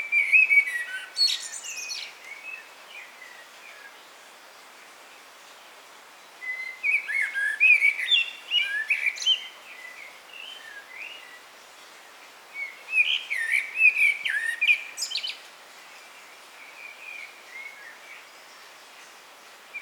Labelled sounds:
Common Blackbird (Turdus merula)
- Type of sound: song